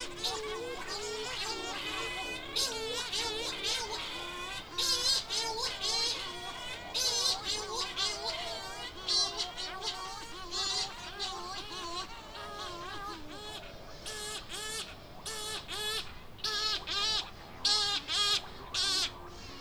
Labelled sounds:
Cory's Shearwater (Calonectris borealis)
- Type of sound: nocturnal flight call, song
- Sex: female, male
- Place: Fajã da Serreta, Angra do Heroísmo, Azores, Portugal
- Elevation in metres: 50
- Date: 2022-04-30 20:45